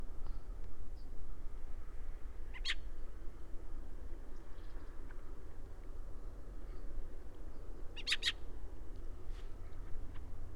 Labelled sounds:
Fieldfare (Turdus pilaris)
- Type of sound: call, flight call
- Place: Ryedale District (near Helperthorpe), North Yorkshire, England, United Kingdom
- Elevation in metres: 90
- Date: 2016-11-27 08:08